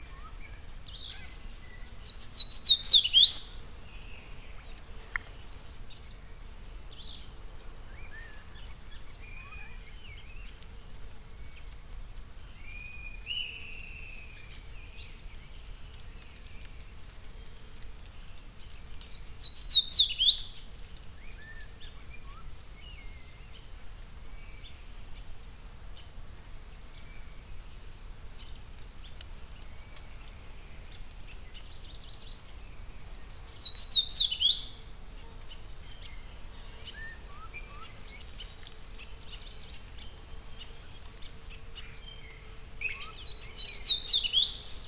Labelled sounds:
Fan-tailed Warbler (Basileuterus lachrymosus)
- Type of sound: song
- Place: El Jacal de San Antonio area, Colima, Mexico
- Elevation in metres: 1000
- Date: 2002-03-27 09:00
- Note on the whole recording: ID certainty 100%. (Archiv. tape 142 side B track 27 seq. C)